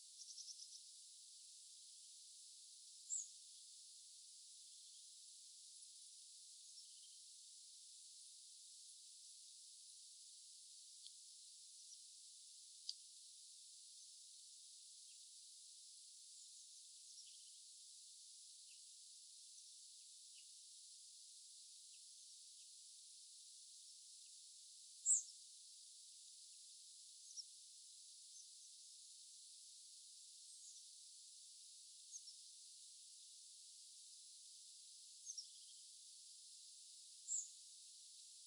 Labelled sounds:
Hawfinch (Coccothraustes coccothraustes)
- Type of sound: call